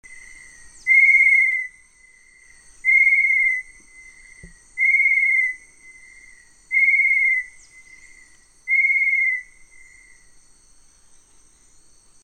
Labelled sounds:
Little Tinamou (Crypturellus soui)
- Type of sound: song
- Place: Serra dos Carajás. Grota Funda road, Brazil
- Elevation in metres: 240
- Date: 2002-02-03 17:30
- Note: terra firme forest - two birds counter-singing